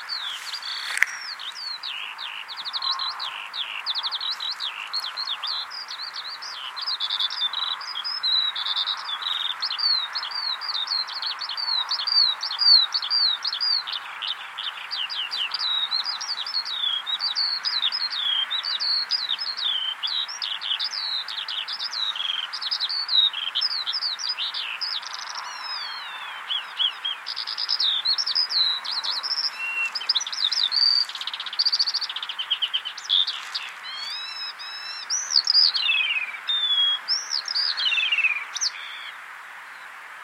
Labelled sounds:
Eurasian Skylark (Alauda arvensis)
- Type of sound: song